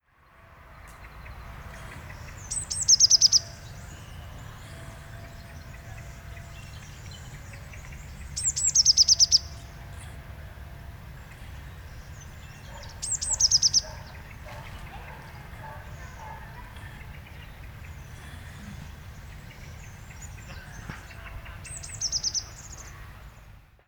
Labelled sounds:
Eurasian Blue Tit (Cyanistes caeruleus)
- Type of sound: song
- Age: adult
- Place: Benviure - Ter (near Sant Boi de Llobregat), Barcelona, Catalunya, Spain
- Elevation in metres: 40
- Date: 2020-04-09 19:00
- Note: Equipo: Olympus LSP4 sin micrófono externo ni parábola